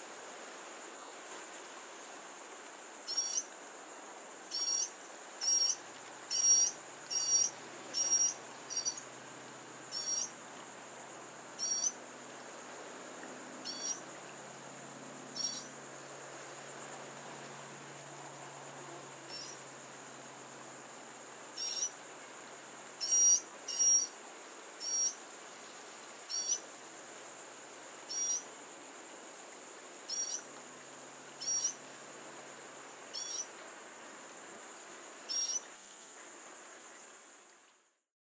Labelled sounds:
Northern Mockingbird (Mimus polyglottos)
- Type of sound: call